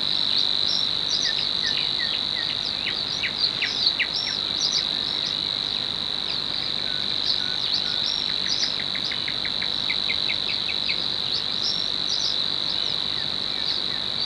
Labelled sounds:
Savi's Warbler (Locustella luscinioides)
- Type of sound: song